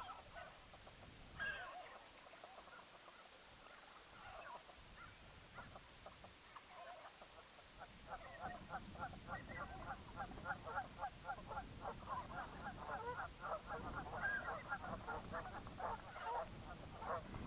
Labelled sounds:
Canvasback (Aythya valisineria)
- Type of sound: song